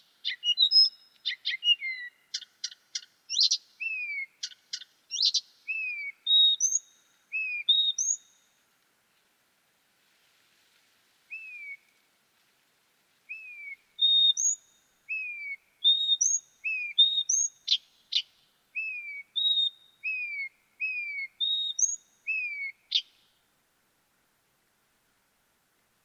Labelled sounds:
Blyth's Reed Warbler (Acrocephalus dumetorum)
- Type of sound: song